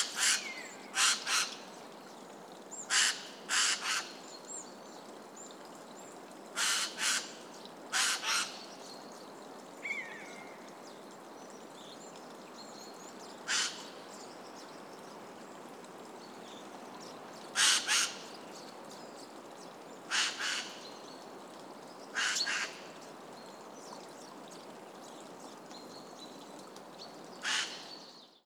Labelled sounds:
Eurasian Jay (Garrulus glandarius)
- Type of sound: call